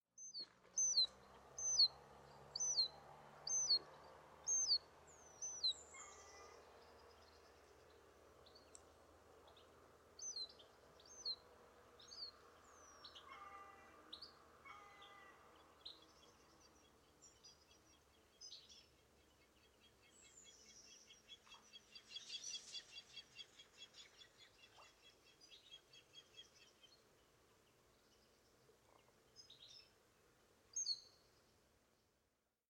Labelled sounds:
Western Marsh Harrier (Circus aeruginosus)
- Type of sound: call, flight call
- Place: Embassament d'Utxesa-Secà, Segrià, Catalunya, Spain
- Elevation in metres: 150
- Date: 2019-12-06 14:00